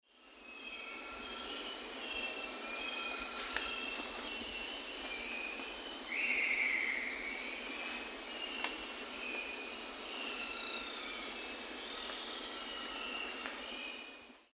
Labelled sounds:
Golden-crowned Spadebill (Platyrinchus coronatus)
- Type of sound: duet
- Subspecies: superciliaris
- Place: Esmeraldas: Playa de Oro, village and vicinity, Río Santiago, Ecuador
- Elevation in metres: 150
- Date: 1999-07-25